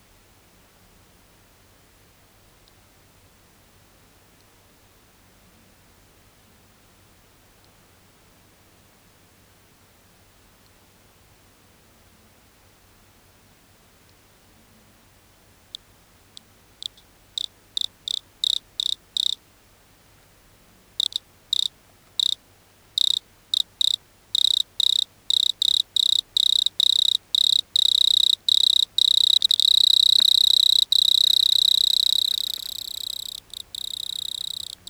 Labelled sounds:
Wood Cricket (Nemobius sylvestris)
- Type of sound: courtship song